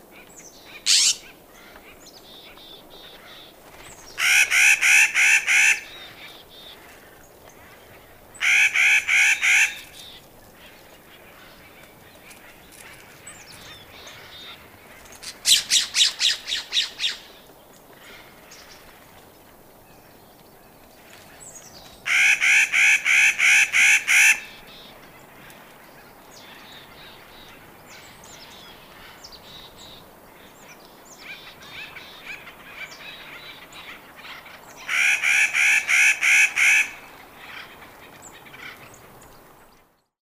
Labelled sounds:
Clark's Nutcracker (Nucifraga columbiana)
- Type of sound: call